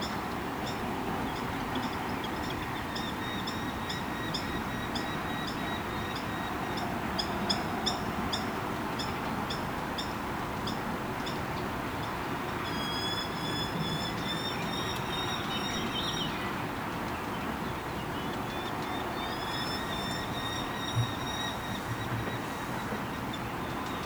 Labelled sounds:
Eurasian Hobby (Falco subbuteo)